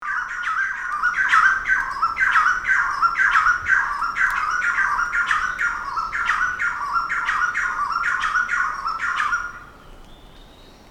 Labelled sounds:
Black-breasted Wood Quail (Odontophorus leucolaemus)
- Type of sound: song
- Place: Hotel Fonda Vela, Costa Rica
- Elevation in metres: 1500
- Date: 2014-07-26 07:00